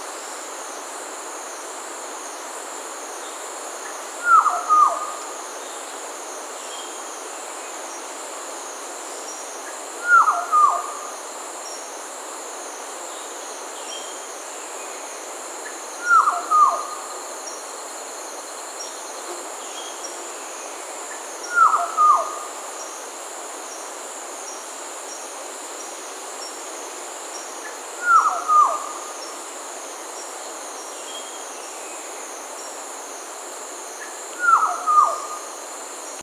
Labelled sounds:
Maroon Oriole (Oriolus traillii)
- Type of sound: song